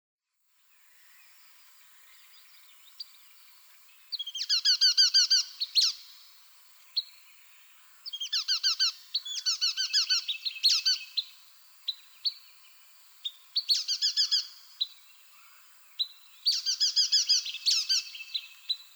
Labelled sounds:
Brown-headed Nuthatch (Sitta pusilla)
- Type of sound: call, song
- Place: Three Lakes WMA, Kenansville, Osceola, Florida, United States
- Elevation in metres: 20
- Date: 2013-06-08 08:34
- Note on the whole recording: bird seen, no playback